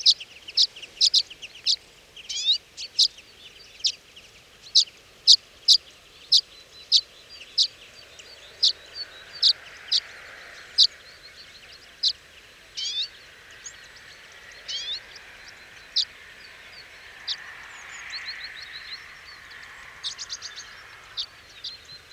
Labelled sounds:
Lesser Redpoll (Acanthis cabaret)
- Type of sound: flight call